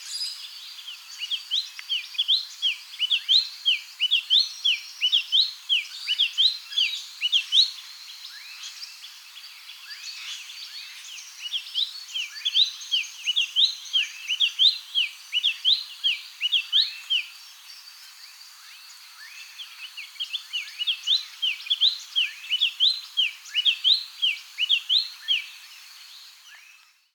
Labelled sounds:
Fairy Gerygone (Gerygone palpebrosa)
- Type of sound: song